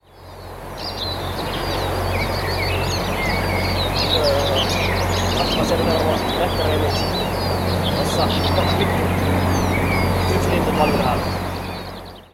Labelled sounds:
Eurasian Penduline Tit (Remiz pendulinus)
- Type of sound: flight call
- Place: Hanko, Hangon lintuasema, Finland
- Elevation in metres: 10
- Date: 2020-05-18 07:30
- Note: Migrating with 4 Siskins